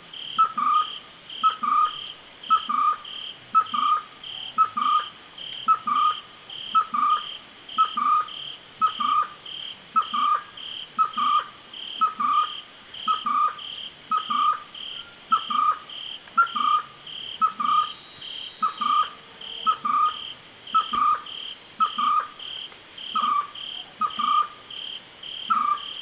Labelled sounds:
Chestnut-headed Crake (Rufirallus castaneiceps)
- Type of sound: song